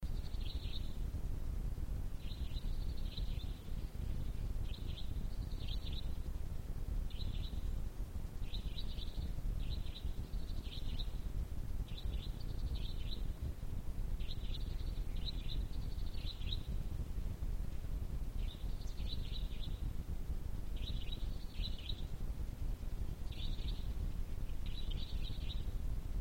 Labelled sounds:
Bar-throated Apalis (Apalis thoracica)
- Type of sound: song
- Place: Harare, Harare, Harare, Zimbabwe
- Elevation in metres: 1500
- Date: 2014-04-13 10:00